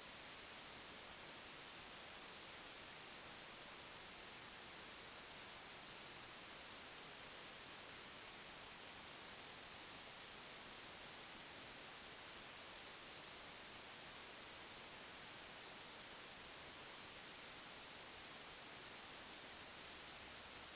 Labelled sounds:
Tawny Owl (Strix aluco)
- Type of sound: song